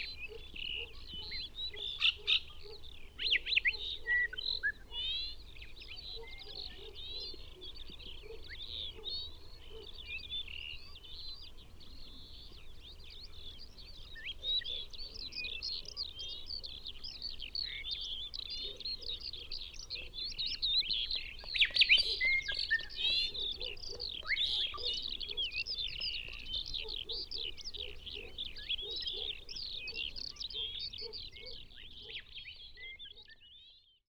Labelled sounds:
Dupont's Lark (Chersophilus duponti)
- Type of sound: song